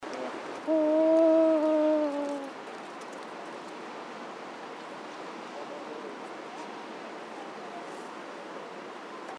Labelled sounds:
Wedge-tailed Shearwater (Ardenna pacifica)
- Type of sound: call
- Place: Kilauea, Kauai County, Hawaii, United States
- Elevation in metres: 10
- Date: 2014-04-09 10:30
- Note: Natural vocalizations of one of two birds at nest burrow beside path